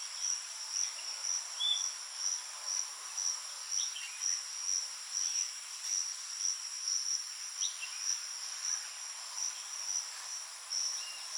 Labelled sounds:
Sooty-headed Bulbul (Pycnonotus aurigaster)